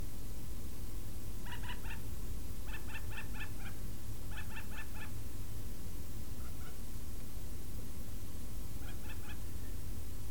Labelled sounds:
Common Moorhen (Gallinula chloropus)
- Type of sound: flight call, nocturnal flight call
- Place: Great Britain (near Hunmanby), North Yorkshire, England, United Kingdom
- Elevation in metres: 60
- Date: 2021-04-18 02:12
- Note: And wingbeats